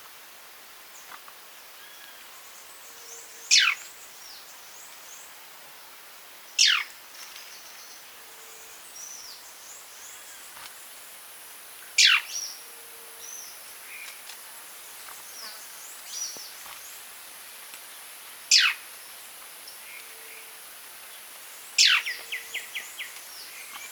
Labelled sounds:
White-bearded Manakin (Manacus manacus)
- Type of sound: call